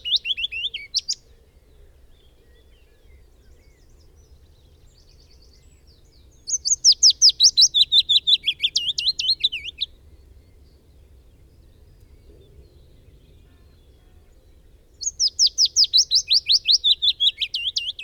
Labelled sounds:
Willow Warbler (Phylloscopus trochilus)
- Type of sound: song